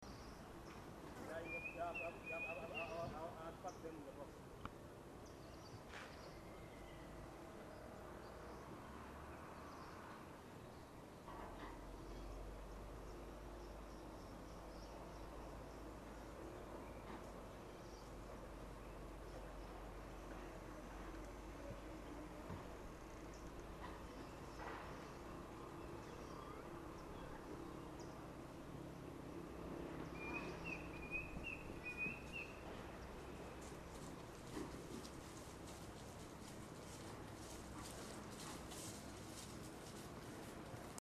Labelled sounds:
Klaas's Cuckoo (Chrysococcyx klaas)
- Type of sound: song
- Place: Jamhuri Showgrounds, Nairobi, Kenya
- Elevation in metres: 1780
- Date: 2012-02-19